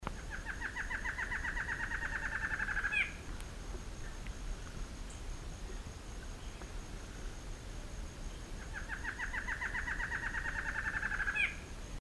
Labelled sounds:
Barred Antshrike (Thamnophilus doliatus)
- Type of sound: song
- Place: Nacimiento area of Rio Sabinas, Tamaulipas, Mexico
- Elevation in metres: 200
- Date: 1989-08-10
- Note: Song after playback